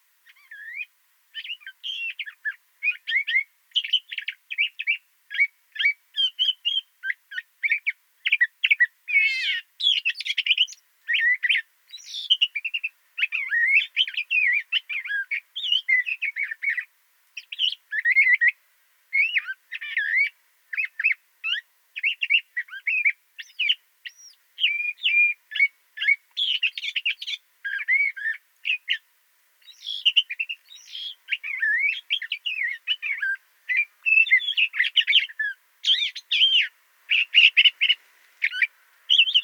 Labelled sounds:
LeConte's Thrasher (Toxostoma lecontei)
- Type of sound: song